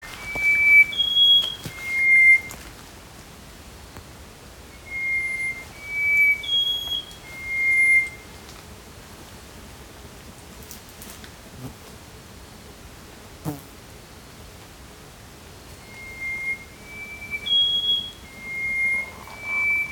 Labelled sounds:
Chestnut-breasted Wren (Cyphorhinus thoracicus)
- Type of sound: song
- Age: adult
- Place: Pueblo Rico, Risaralda, Montezuma trail, Colombia
- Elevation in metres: 1400
- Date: 2022-08-17 08:10
- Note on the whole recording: Recorded with Voice Record Pro on iPhoneSE and normalized to -3dB. This is a compilation of four recordings of the same bird made over 16 minutes. Other than trimming the beginnings and endings of each, the recordings have not been modified